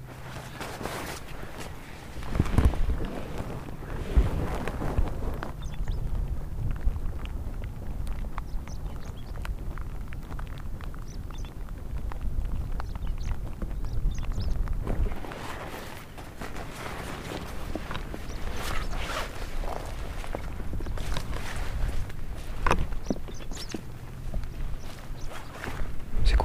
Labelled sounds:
Hellmayr's Pipit (Anthus hellmayri)
- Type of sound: song